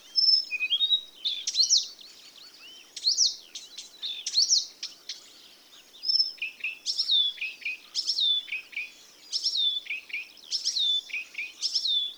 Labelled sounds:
Blyth's Reed Warbler (Acrocephalus dumetorum)